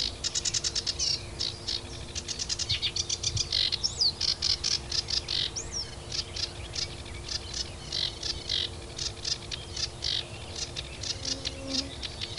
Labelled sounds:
Sedge Warbler (Acrocephalus schoenobaenus)
- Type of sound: song